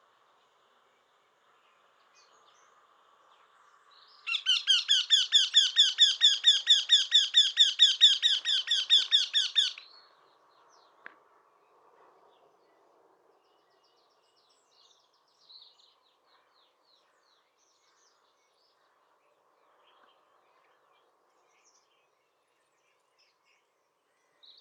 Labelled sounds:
Eurasian Wryneck (Jynx torquilla)